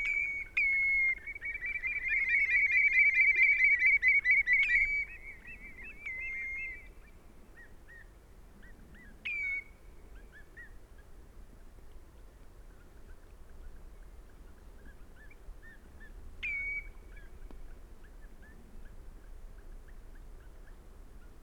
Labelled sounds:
Common Redshank (Tringa totanus)
- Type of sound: call